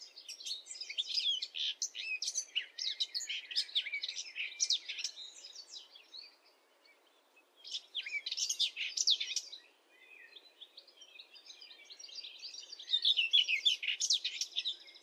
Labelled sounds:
Common Whitethroat (Curruca communis)
- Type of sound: song
- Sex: male
- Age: adult
- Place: Landkreis Dahme-Spreewald (near Heidesee), Brandenburg, Germany
- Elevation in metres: 40
- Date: 2023-06-13 04:42